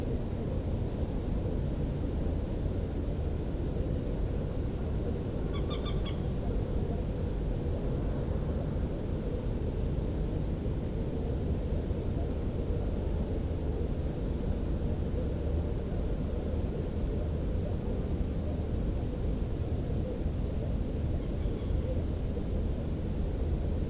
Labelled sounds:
Common Moorhen (Gallinula chloropus)
- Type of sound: nocturnal flight call
- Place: Ferrol (cerca de Narón), A Coruña, Galicia, Spain
- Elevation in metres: 10
- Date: 2021-08-03 04:00